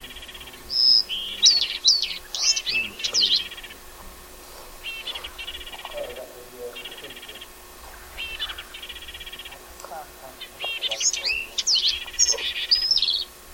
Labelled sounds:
Przevalski's Redstart (Phoenicurus alaschanicus)
- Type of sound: song
- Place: Haixi, Qinghai, China
- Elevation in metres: 3300
- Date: 2014-07-03 09:30